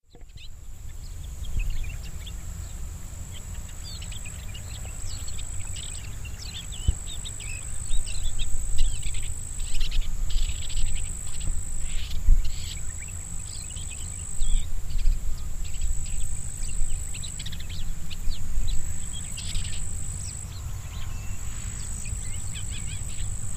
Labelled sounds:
Isabelline Shrike (Lanius isabellinus)
- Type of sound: song
- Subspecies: isabellinus
- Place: Harbour Marsh, Sila, United Arab Emirates
- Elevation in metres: 10
- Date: 2014-11-14 09:30
- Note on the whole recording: Bird singing over prolonged period (15 mins) from exposed perch on edge of saline wetland. Song rather quiet and chattering, perhaps not full territorial song